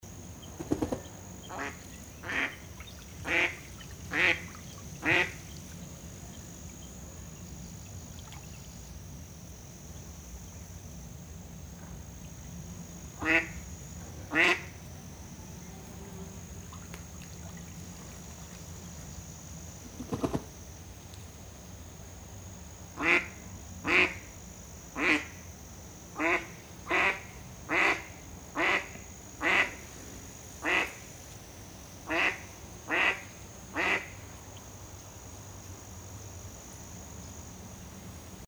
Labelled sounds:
Mallard (Anas platyrhynchos)
- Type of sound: call
- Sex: female
- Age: adult
- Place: Reserva Natural de Sebes, Flix, Ribera d'Ebre, Catalunya, Spain
- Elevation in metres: 60
- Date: 2023-08-07 09:00